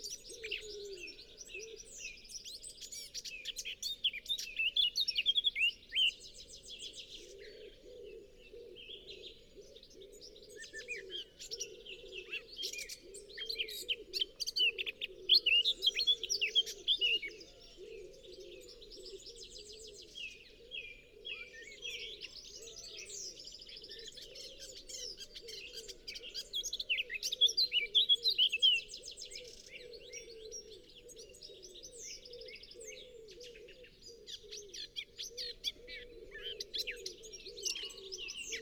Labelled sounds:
Eurasian Blackcap (Sylvia atricapilla)
- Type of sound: song